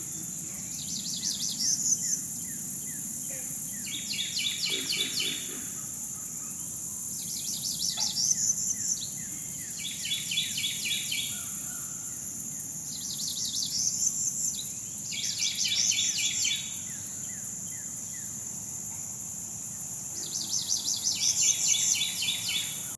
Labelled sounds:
Northern Parula (Setophaga americana)
- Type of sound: song
- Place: Barataria Preserve, Jean Lafitte NHP, Jefferson Parish, Louisiana, United States
- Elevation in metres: 0
- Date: 2015-06-25 06:30